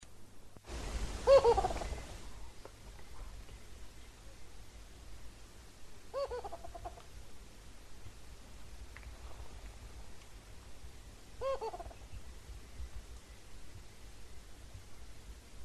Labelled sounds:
Jocotoco Antpitta (Grallaria ridgelyi)
- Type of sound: call, song
- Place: Reserva Tapichalaca, Valladolid, Zamora-Chinchipe, Ecuador
- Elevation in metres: 2500
- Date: 2005-12-18 08:30